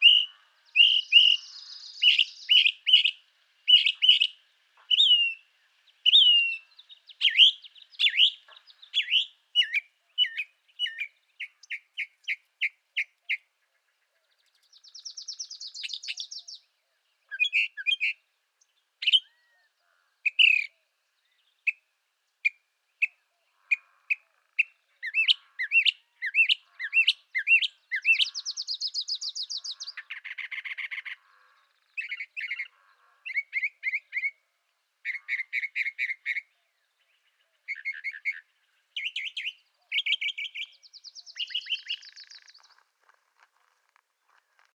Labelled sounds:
Northern Mockingbird (Mimus polyglottos)